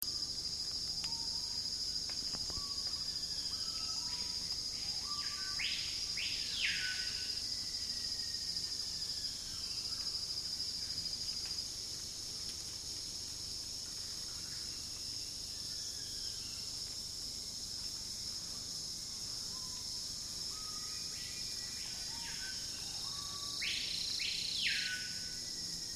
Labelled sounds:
Screaming Piha (Lipaugus vociferans)
- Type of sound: song, song; also low melodic notes without the full song
- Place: Explorer's Inn, Tambopata, Peru
- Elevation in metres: 100